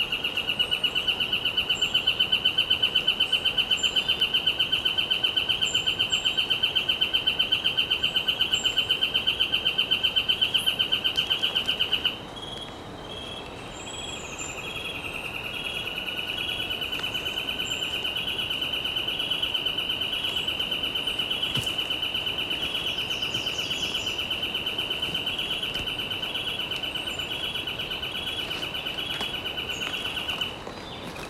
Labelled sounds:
Narino Tapaculo (Scytalopus vicinior)